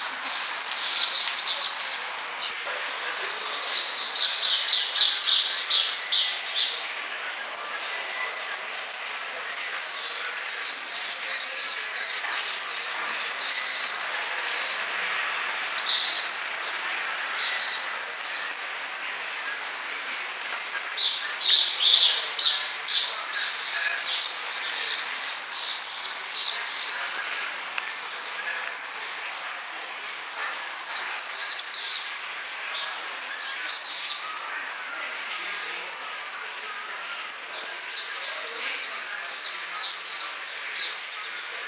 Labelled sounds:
Pallid Swift (Apus pallidus)